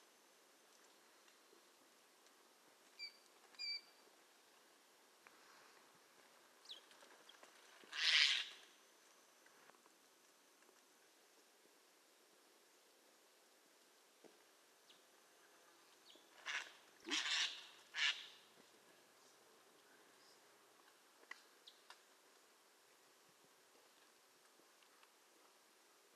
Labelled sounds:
Sharp-shinned Hawk (Accipiter striatus)
- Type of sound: call